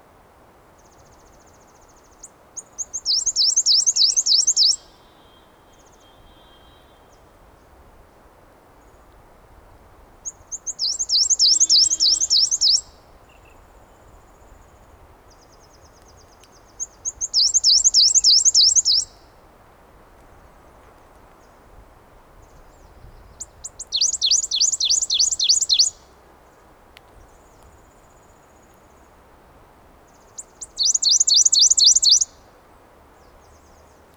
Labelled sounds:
Western Crowned Warbler (Phylloscopus occipitalis)
- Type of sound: song